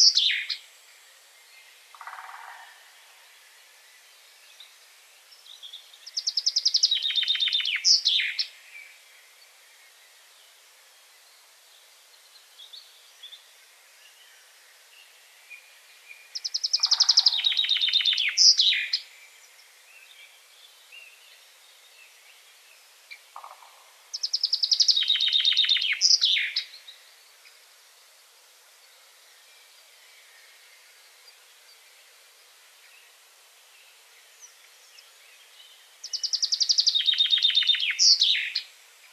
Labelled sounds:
Common Chaffinch (Fringilla coelebs)
- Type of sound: song